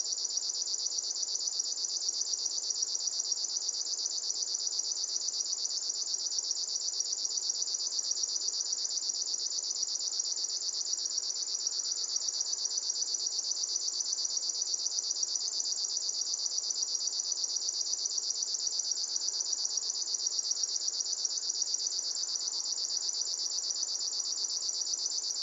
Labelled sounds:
River Warbler (Locustella fluviatilis)
- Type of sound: song